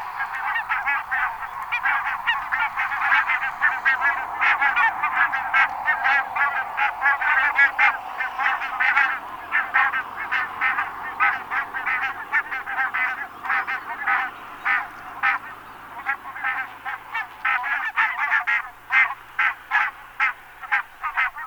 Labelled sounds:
Barnacle Goose (Branta leucopsis)
- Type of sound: flight call